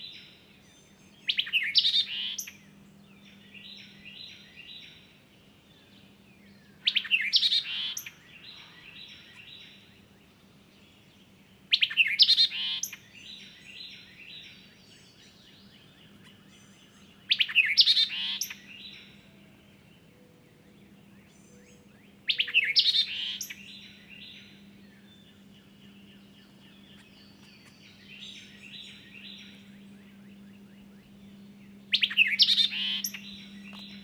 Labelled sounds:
White-eyed Vireo (Vireo griseus)
- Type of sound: song